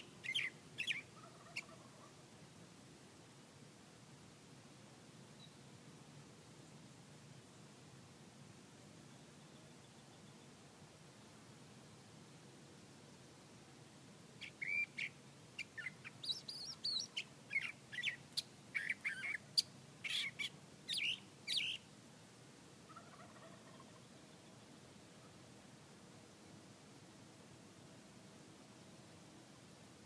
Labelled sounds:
California Thrasher (Toxostoma redivivum)
- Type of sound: song